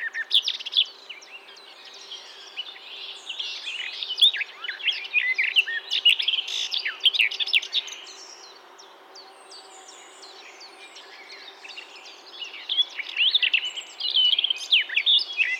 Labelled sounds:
Garden Warbler (Sylvia borin)
- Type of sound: song